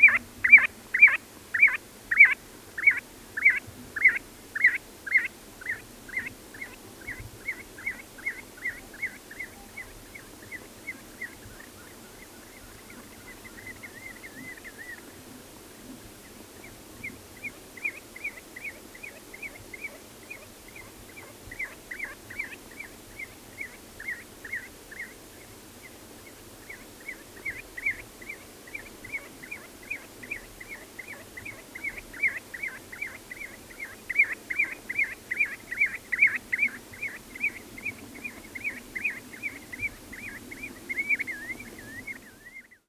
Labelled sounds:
Common Ringed Plover (Charadrius hiaticula)
- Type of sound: song